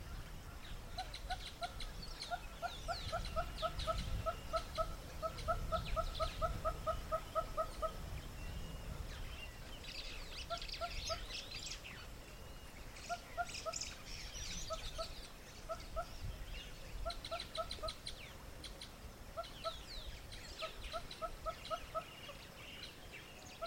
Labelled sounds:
Northern Red-billed Hornbill (Tockus erythrorhynchus)
- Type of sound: call
- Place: Buffalo Springs and Samburu Reserves, Isiolo, Kenya
- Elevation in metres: 850
- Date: 2015-04-05 07:30